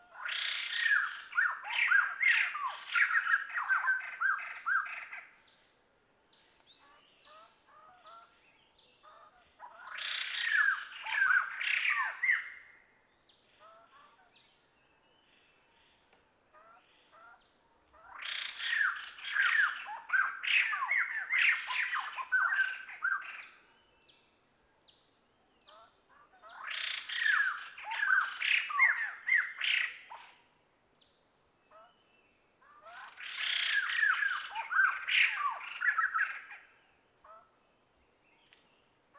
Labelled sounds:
White-crested Laughingthrush (Garrulax leucolophus)